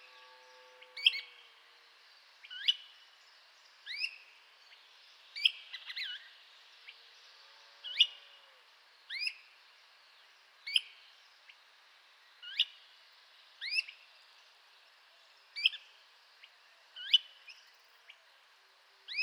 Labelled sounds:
Nutting's Flycatcher (Myiarchus nuttingi)
- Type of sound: dawn song